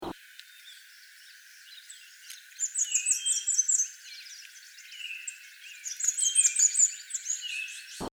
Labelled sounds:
Cape May Warbler (Setophaga tigrina)
- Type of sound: song
- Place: Sudbury, Middlesex, Massachusetts, United States
- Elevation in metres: 130
- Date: 2014-05-12 09:00
- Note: Singing male Cape May Warbler. Filtered out sounds below about 2 Khz; lots of flies. Otherwise unedited